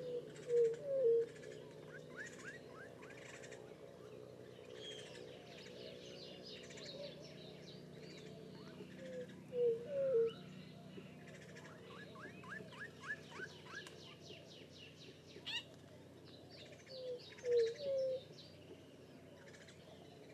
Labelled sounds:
White-tipped Dove (Leptotila verreauxi)